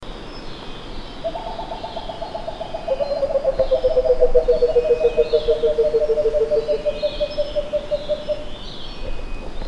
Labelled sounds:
Malagasy Coucal (Centropus toulou)
- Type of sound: duet, song
- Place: Amber Mountain National Park, Madagascar
- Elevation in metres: 1100
- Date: 2020-10-20 18:00